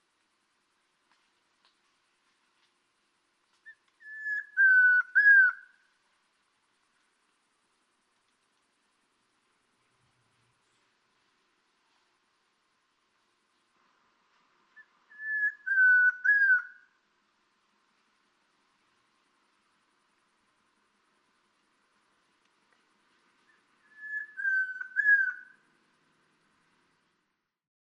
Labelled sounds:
Chestnut-crowned Antpitta (Grallaria ruficapilla)
- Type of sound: song